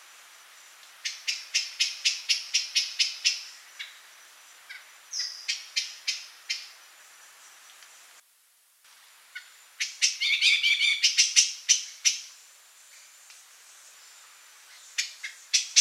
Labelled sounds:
Red-crowned Ant Tanager (Habia rubica)